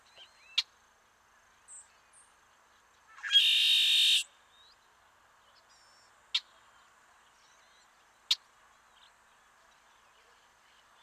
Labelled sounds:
Red-winged Blackbird (Agelaius phoeniceus)
- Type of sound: call, song
- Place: San Lorenzo Cacaotepec, San Lorenzo Cacaotepec, Oaxaca, Mexico
- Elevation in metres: 1600
- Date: 2021-03-14 09:00